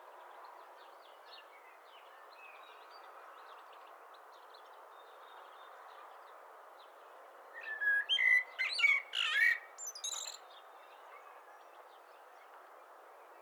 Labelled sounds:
Common Blackbird (Turdus merula)
- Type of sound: song